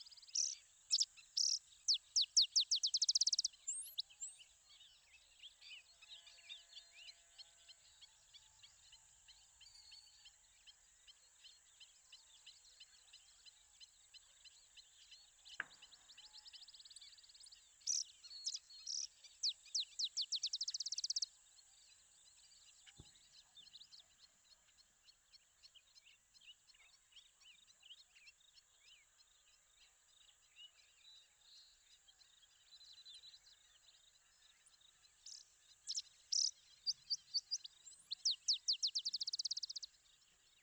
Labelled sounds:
Botteri's Sparrow (Peucaea botterii)
- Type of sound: song
- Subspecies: botterii
- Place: Mexico City, Federal District, laguna de San Gregorio Atpulco, Mexico
- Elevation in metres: 2200
- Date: 2019-06-16 09:30